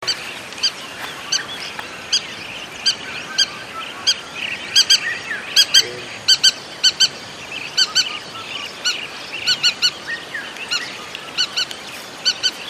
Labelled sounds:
River Lapwing (Vanellus duvaucelii)
- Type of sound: call
- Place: Bardia NP, Hatisar protected area., Nepal
- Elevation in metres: 160
- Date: 2015-06-02 05:00